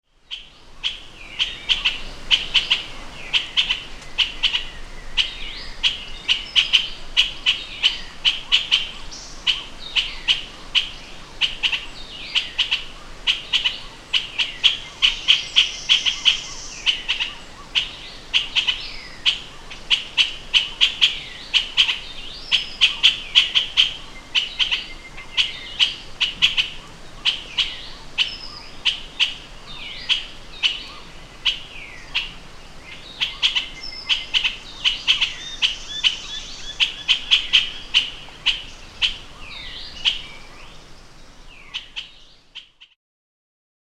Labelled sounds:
Puff-throated Bulbul (Alophoixus pallidus)
- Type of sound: call
- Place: Tam Dao, Vietnam
- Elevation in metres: 800